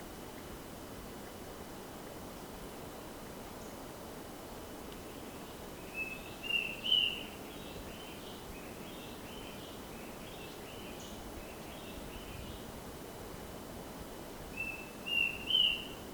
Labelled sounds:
Cundinamarca Antpitta (Grallaria kaestneri)
- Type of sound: song